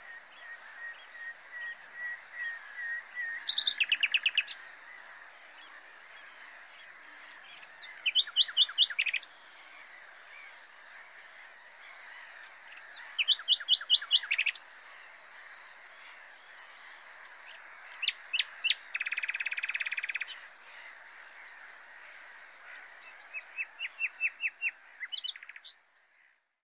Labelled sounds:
Common Nightingale (Luscinia megarhynchos)
- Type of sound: song